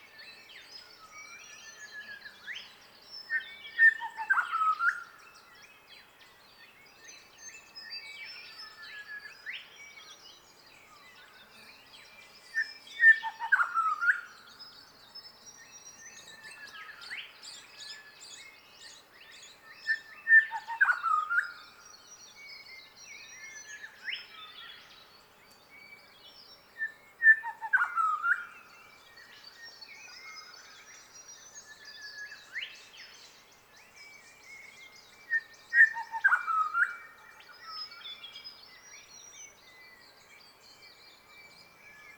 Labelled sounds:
Grey Shrikethrush (Colluricincla harmonica)
- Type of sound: call